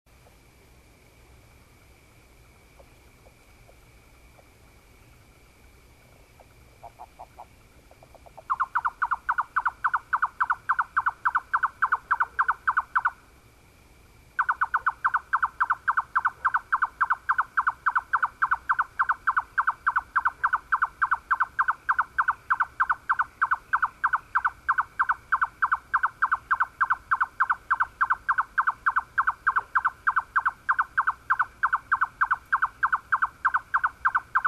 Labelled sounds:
Red-necked Nightjar (Caprimulgus ruficollis)
- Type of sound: call, flight call, song
- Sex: male
- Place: dehesa la atalaya, coria del río, sevilla, andalucía, Spain
- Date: 2015-07-29
- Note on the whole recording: Parte 1 de 3. Pausas naturales recortadas. El audio corresponde a un macho de chotacabras cuellirrojo exibiéndose. Más lejos se oye con cierta frecuencia otro ejemplar de canto más quedo, ¿presumiblemente su hembra? Mi grabadora olimpus ws811 fue colocada en uno de los posaderos elegidos por este macho para su canto. Gracias a mi amigo Carlos por ayudarme a sacar estos audios haciendo un seguimiento al animal y fijándose dónde se paraba a cantar, sin su intervención este audio no hubiera sido posible. El terreno consiste en un mosaico de cultivos de cereal ya recolectados, olivar, pinar y algunos otros árboles y matorrales